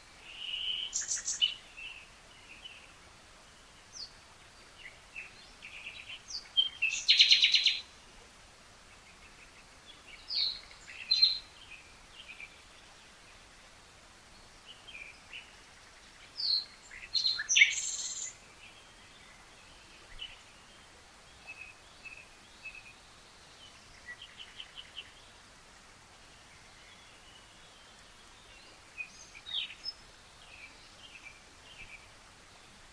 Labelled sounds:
Common Nightingale (Luscinia megarhynchos)
- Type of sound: song